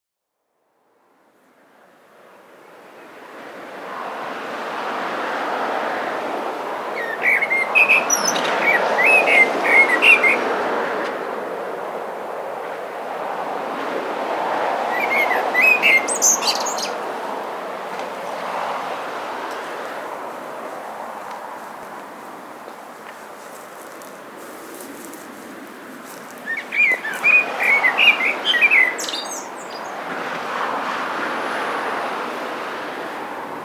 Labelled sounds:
Common Blackbird (Turdus merula)
- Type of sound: song
- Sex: male
- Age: adult
- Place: Palazzolo sull'Oglio, Provincia di Brescia, Lombardia, Italy
- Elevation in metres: 190
- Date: 2021-04-05 19:03
- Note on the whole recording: A few meters from the highway